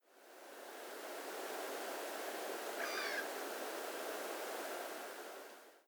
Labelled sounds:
Black-headed Gull (Chroicocephalus ridibundus)
- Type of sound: flight call, nocturnal flight call
- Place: Tychy Hetmańska (near Tychy), Tychy, śląskie, Poland
- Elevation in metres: 260
- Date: 2019-10-23 04:07